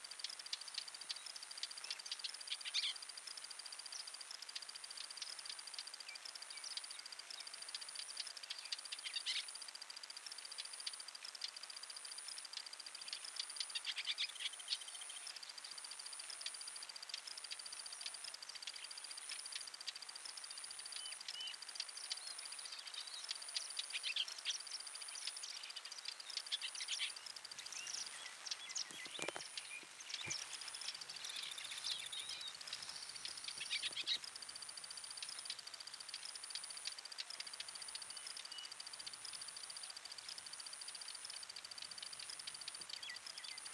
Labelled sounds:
Sykes's Warbler (Iduna rama)